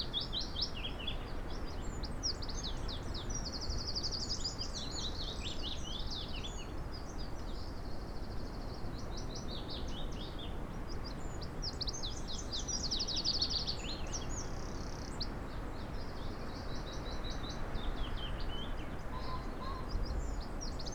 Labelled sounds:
Willow Warbler (Phylloscopus trochilus)
- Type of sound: song